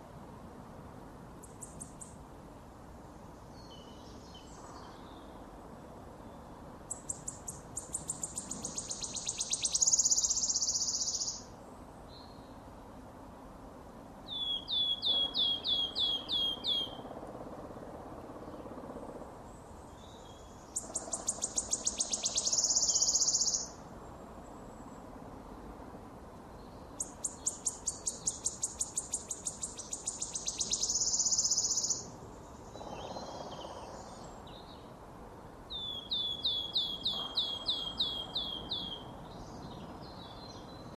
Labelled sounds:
Wood Warbler (Phylloscopus sibilatrix)